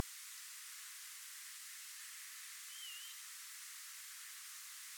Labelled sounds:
Grey Plover (Pluvialis squatarola)
- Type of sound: flight call
- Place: Maarn, Utrechtse Heuvelrug, Utrecht, Netherlands
- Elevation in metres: 10
- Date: 2018-10-19 01:00